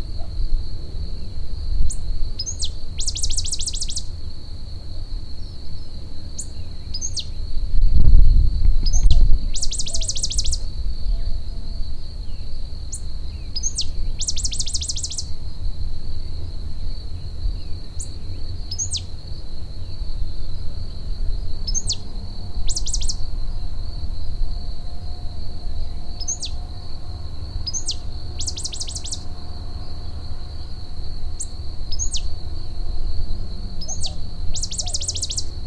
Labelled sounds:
Bridled Sparrow (Peucaea mystacalis)
- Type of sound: song